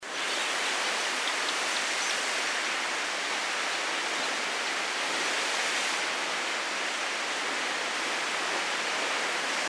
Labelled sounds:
Red-legged Cormorant (Poikilocarbo gaimardi)
- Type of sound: call
- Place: Pucusana, Lima, Peru
- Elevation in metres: 280
- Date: 2015-08-11 07:30
- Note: Squeaky vocalizations one of a pair as it landed near mate on sea cliffs